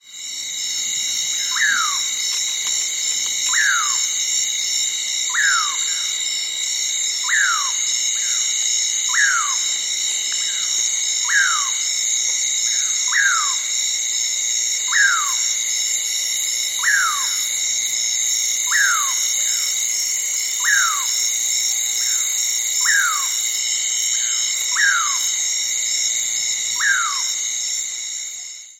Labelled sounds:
Pauraque (Nyctidromus albicollis)
- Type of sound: song
- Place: Reserva Natural Cauquitá, Colombia
- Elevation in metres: 1100
- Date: 2019-02-06 18:30